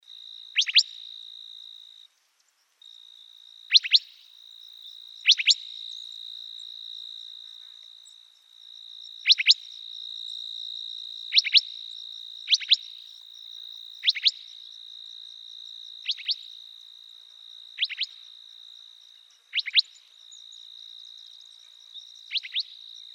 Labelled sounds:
Curve-billed Thrasher (Toxostoma curvirostre)
- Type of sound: call
- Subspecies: celsum
- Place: San Simon Cienega, Cochise County, Arizona, United States
- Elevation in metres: 1200
- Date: 2014-09-24 08:55